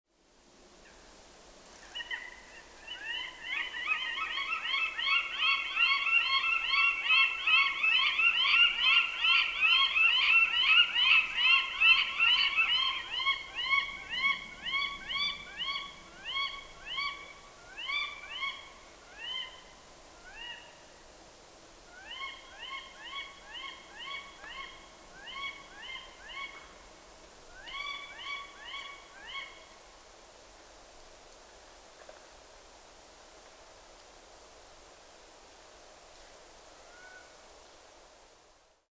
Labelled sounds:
Northern Goshawk (Accipiter gentilis)
- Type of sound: coppulation
- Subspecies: gentilis
- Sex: female, male
- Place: Gmina Leoncin, Nowy Dwór Mazowiecki County, Masovian Voivodeship, Poland
- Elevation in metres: 70
- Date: 2016-03-24 14:00